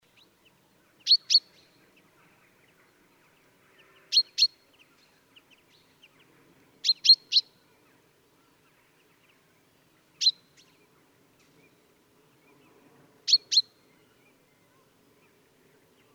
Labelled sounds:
Common Chaffinch (Fringilla coelebs)
- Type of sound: call
- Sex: male
- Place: Estany d'Ivars-Vilasana, El Pla d'Urgell, Catalunya, Spain
- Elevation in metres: 240
- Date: 2019-01-19 16:00